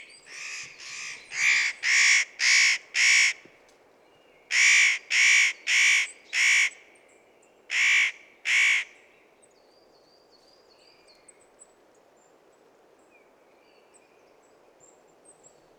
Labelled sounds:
Spotted Nutcracker (Nucifraga caryocatactes)
- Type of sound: call
- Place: Grande-Rivière Château, Jura, Bourgogne-Franche-Comté, France
- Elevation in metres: 1100
- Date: 2021-04-05 07:00